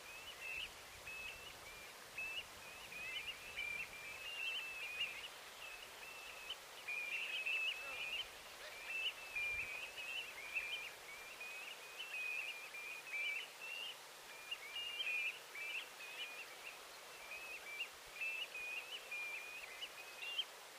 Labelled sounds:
Common Ringed Plover (Charadrius hiaticula)